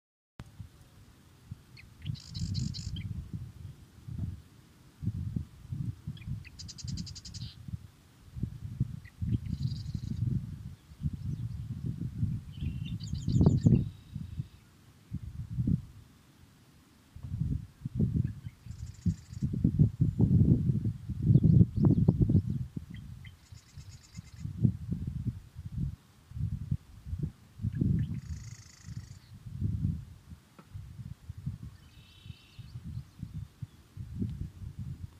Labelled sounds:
Marsh Wren (Cistothorus palustris)
- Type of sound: song
- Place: Kalispell, Flathead County, Montana, United States
- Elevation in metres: 973
- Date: 2020-06-21 17:00
- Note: Song heard coming from base of tall living reeds (cattails, sedges etc.) just at the water's edge. Possibly two or more individuals captured in this recording